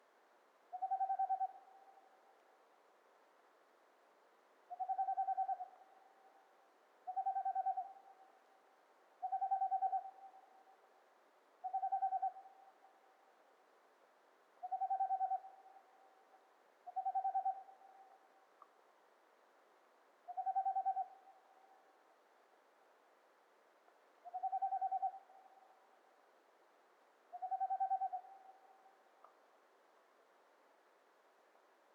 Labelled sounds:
Boreal Owl (Aegolius funereus)
- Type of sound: song
- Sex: male
- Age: adult
- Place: Stolowe Mts. National Park, Kłodzko County, Lower Silesian Voivodeship, Poland
- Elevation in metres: 700
- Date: 2021-04-28 21:40
- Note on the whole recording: boreal forest, sits high on the spruce such as: XC697568